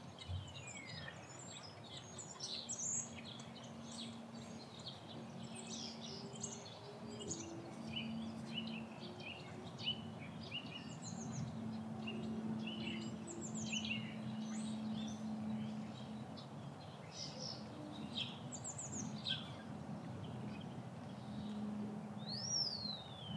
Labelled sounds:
Common Starling (Sturnus vulgaris)